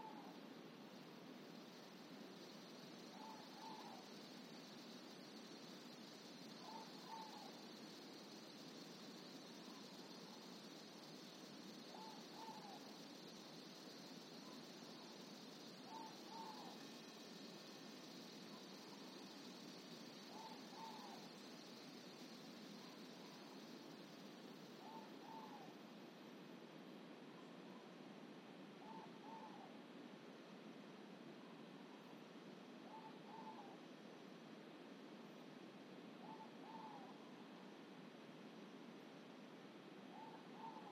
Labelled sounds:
Ivory-breasted Pitta (Pitta maxima)
- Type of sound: song